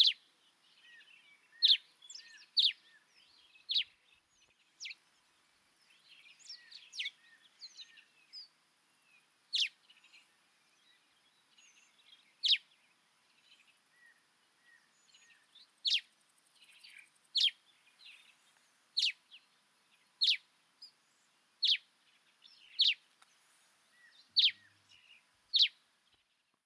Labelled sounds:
Kenya Sparrow (Passer rufocinctus)
- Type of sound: call